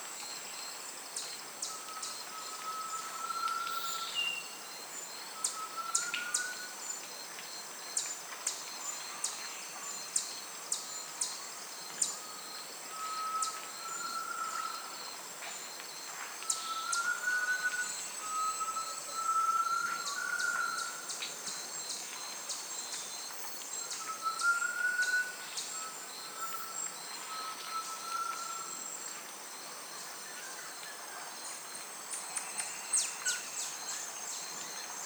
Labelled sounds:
Thicket Antpitta (Hylopezus dives)
- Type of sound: song